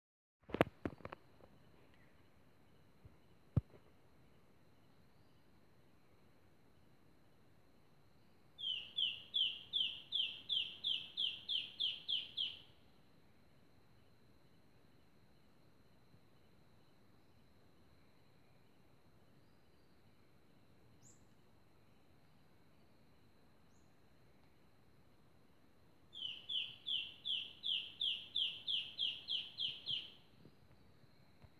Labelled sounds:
Bare-crowned Antbird (Gymnocichla nudiceps)
- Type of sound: song
- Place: El Paujil ProAves reserve, Colombia
- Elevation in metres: 240
- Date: 2016-07-20 08:00